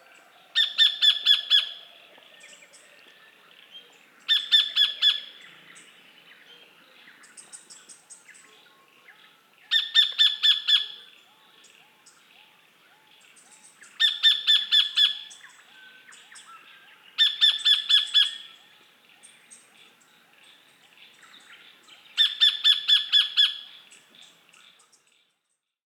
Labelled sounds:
Sacred Kingfisher (Todiramphus sanctus)
- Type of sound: song